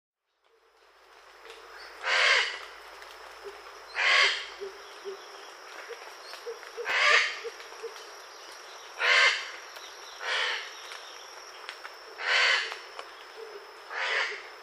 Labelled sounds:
Crimson Shining Parrot (Prosopeia splendens)
- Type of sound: call
- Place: Vunisea - Namara Road, Kadavu, Fiji
- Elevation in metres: 100
- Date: 2012-06-28 16:34
- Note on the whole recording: Same bird as XC 109254. Calls from a bird perched in light rain in top strata in secondary forest. Recording equipment: Telinga Pro 7 Stereo Dat Mic, Sound Devices 702